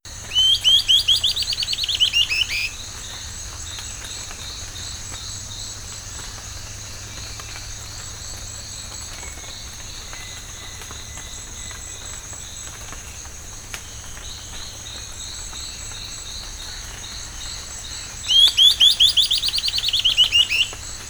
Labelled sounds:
Bicolored Antbird (Gymnopithys bicolor)
- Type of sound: song
- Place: Pipeline Road, Soberania National Park, Panama
- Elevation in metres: 70
- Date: 2017-06-28 06:48
- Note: Antbird was 4 m from me. Recording was normalized to -3 dB